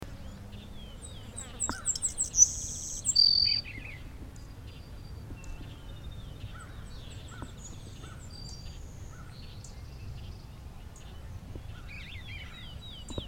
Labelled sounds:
Savannah Sparrow (Passerculus sandwichensis)
- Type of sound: song
- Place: Finger Lakes National Forest, New York, United States
- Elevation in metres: 550
- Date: 2018-06-16 08:30